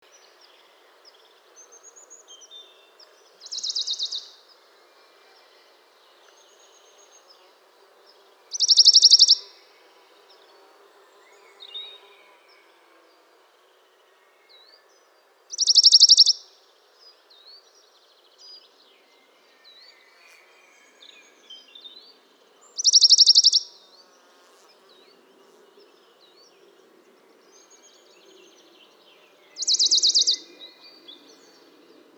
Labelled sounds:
Western Bonelli's Warbler (Phylloscopus bonelli)
- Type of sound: song
- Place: Val-Maravel, Drome, Rhone-Alpes, France
- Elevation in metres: 1200
- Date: 2013-06-16 08:30